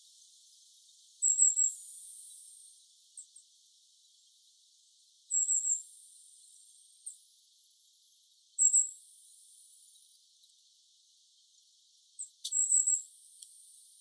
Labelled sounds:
Golden-crowned Kinglet (Regulus satrapa)
- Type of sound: song